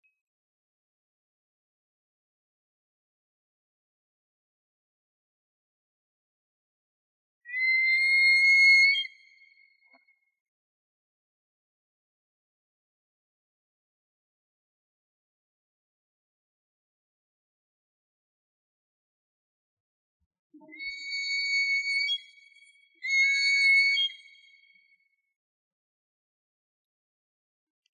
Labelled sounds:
Chaco Eagle (Buteogallus coronatus)
- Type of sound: call
- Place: Corumbá, MS, Brazil
- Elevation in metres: 109
- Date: 2007-09-21 15:15
- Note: índivíduo adulto chamando por outro; próximo a antigo ninho